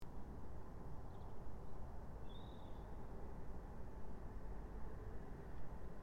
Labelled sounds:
Water Rail (Rallus aquaticus)
- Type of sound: nocturnal flight call
- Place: Herford, Mozartstraße (near Herford), Detmold, Nordrhein-Westfalen, Germany
- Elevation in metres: 100
- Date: 2023-04-15 03:40